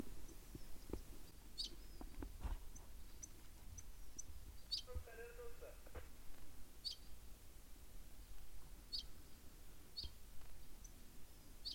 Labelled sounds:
Scarlet-tufted Sunbird (Nectarinia johnstoni)
- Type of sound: call
- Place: Nkanda, Wilaya ya Kisoro, Mkoa wa Magharibi, Uganda
- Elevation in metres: 3400
- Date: 2005-11-19 12:00